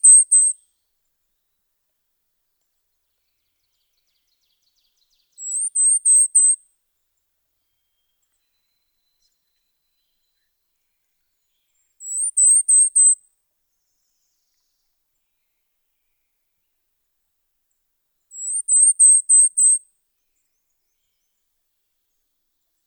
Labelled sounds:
Cape May Warbler (Setophaga tigrina)
- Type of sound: song